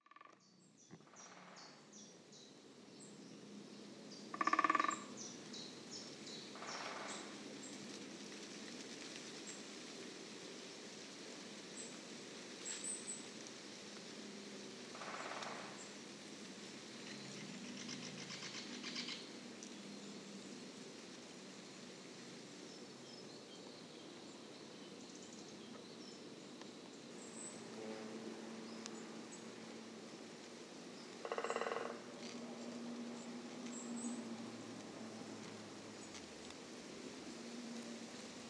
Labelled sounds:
Great Spotted Woodpecker (Dendrocopos major)
- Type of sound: drumming
- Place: Arrondissement de Châteaubriant-Ancenis (near Guémené-Penfao), Loire-Atlantique, Pays de la Loire, France
- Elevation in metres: 70
- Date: 2023-09-15 11:13